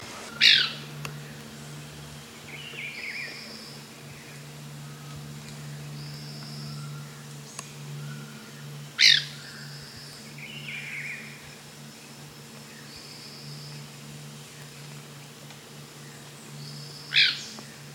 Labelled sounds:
White-bearded Manakin (Manacus manacus)
- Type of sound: call
- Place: El Pauji road, Bolivar, Venezuela
- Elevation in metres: 750
- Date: 2002-07-31 08:00
- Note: ID certainty 100%. (Archiv. tape 156 side B track 17 seq. A)